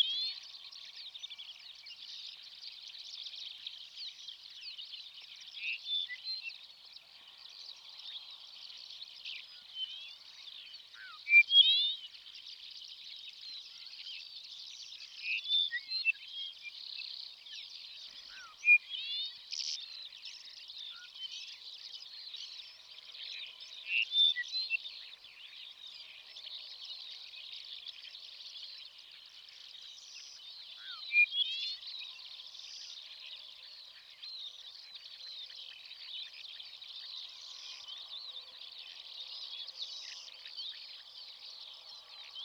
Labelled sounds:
Dupont's Lark (Chersophilus duponti)
- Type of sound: song